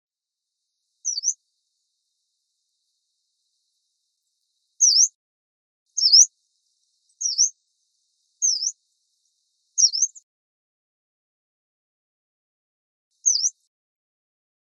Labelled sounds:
Yellow-browed Warbler (Phylloscopus inornatus)
- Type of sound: call
- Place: Landsort, Nynäshamn Municipality, Stockholms län, Sweden
- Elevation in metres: 10
- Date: 2018-10-13 08:40